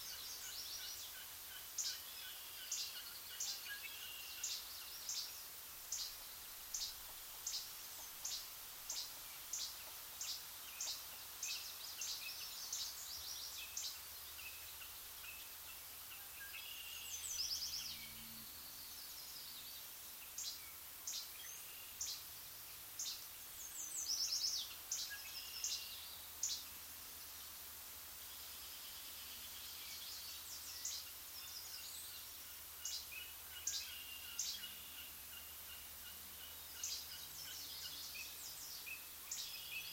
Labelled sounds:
Song Sparrow (Melospiza melodia)
- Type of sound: song